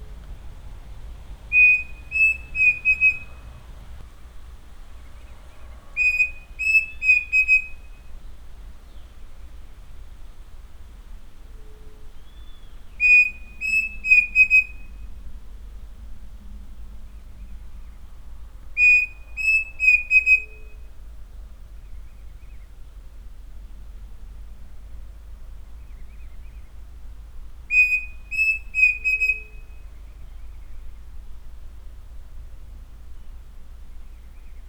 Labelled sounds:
Pavonine Cuckoo (Dromococcyx pavoninus)
- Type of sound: song